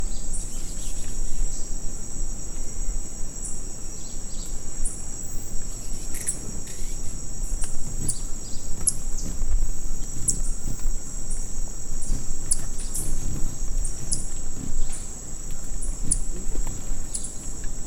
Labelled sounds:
Purple-crowned Fairy (Heliothryx barroti)
- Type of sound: call
- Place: Reserva La Bonga, Mutatá, Antioquia, Colombia
- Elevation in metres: 550
- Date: 2018-02-01 13:30